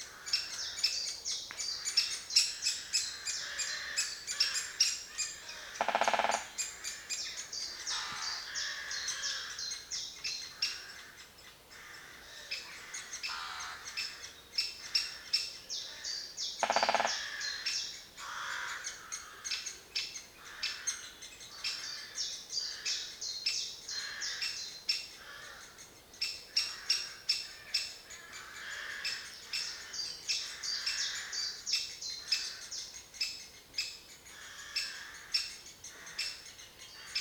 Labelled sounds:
Great Spotted Woodpecker (Dendrocopos major)